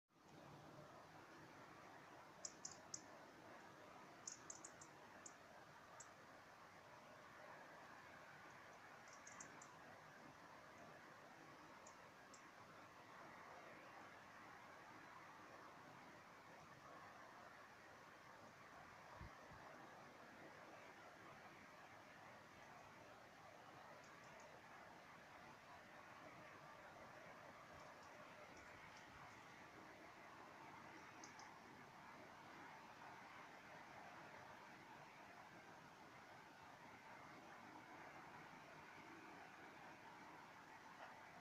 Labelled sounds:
European Robin (Erithacus rubecula)
- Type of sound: alarm call
- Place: Saint-Quay-Portrieux, Côtes-d'Armor, Bretagne, France
- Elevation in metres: 40
- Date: 2016-11-24 17:10